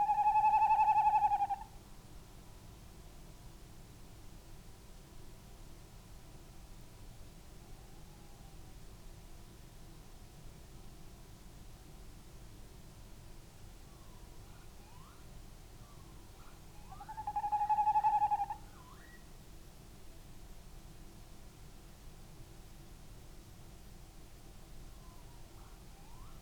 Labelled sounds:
Tawny Owl (Strix aluco)